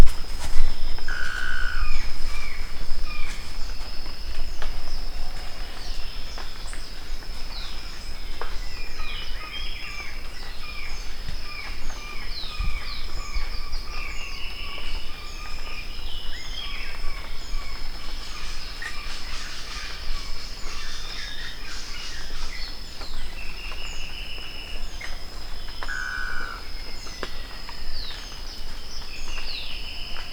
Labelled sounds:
Northern Bentbill (Oncostoma cinereigulare)
- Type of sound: song
- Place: Pooks Hill Lodge (near Springfield), Cayo District, Belize
- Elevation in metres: 90
- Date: 2023-04-21 05:40